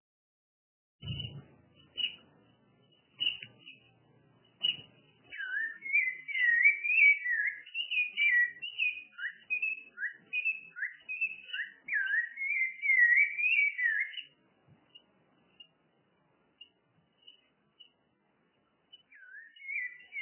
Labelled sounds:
Rufous-bellied Thrush (Turdus rufiventris)
- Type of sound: song
- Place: Alejo Ledesma, Cordoba, Argentina
- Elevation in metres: 130
- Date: 2013-10-14 10:30
- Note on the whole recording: I'd like to identify the bird behind the singing. Recording is unedited, it's exactly how it was. Bird starts singing from 0:05 seconds. In background we can hear some sparrows but the singing sounds pretty clear. This birds sang during all the day from the morning to the evening. It's a country area so there are a lot of birds. However I never heard that singing before in 18 years I lived there. Thanks a lot in advance!